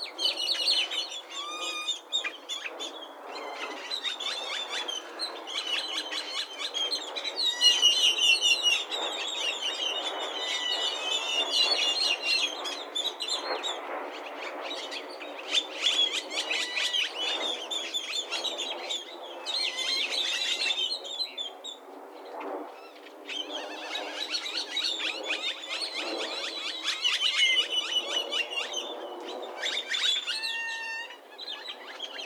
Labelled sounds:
Great-tailed Grackle (Quiscalus mexicanus)